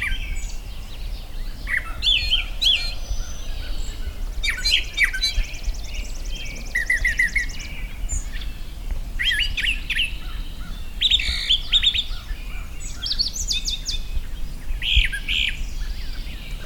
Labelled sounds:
Brown Thrasher (Toxostoma rufum)
- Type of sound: song